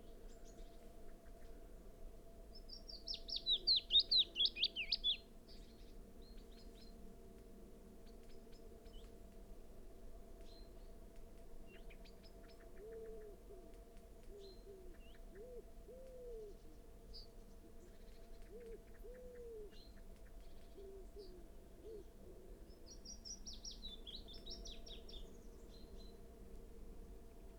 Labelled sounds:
Willow Warbler (Phylloscopus trochilus)
- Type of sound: song